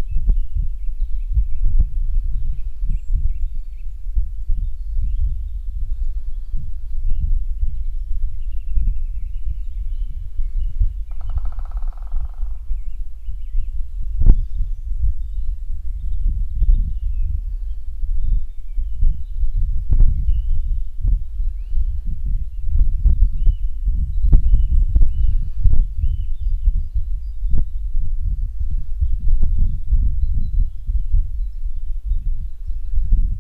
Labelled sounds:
White-backed Woodpecker (Dendrocopos leucotos)
- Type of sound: drumming
- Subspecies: lilfordi
- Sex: male
- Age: adult
- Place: Pyrénées National Park (near Izeste), Pyrénées-Atlantiques, Aquitaine, France
- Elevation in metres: 700
- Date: 2020-02-14 15:00
- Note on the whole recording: Male seen drumming on a beech tree (20 m high) in a beech-fir forest